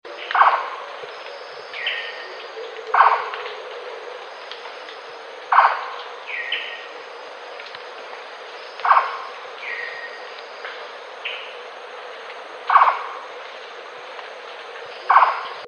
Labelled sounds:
Rufous-bellied Kookaburra (Dacelo gaudichaud)
- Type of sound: call
- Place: Nimbokrang, Indonesia
- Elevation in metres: 40
- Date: 2009-07-30